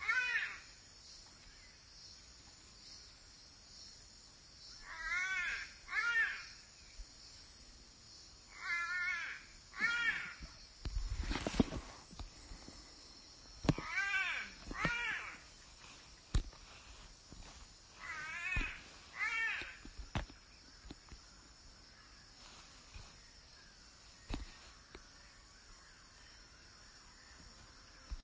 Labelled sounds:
Flores Crow (Corvus florensis)
- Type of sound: call